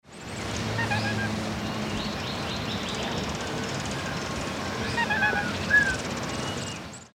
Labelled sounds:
Purple-collared Woodstar (Myrtis fanny)
- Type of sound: song
- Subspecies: fanny
- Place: Azuay: upper Yunguilla Valley, Ecuador
- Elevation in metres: 1750
- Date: 1999-05-05 8:30